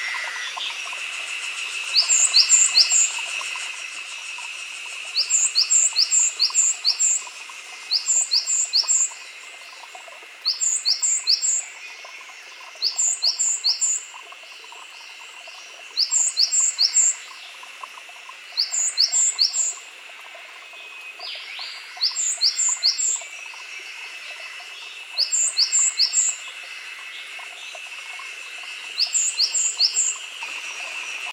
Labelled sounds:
Yellow-bellied Tit (Pardaliparus venustulus)
- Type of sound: song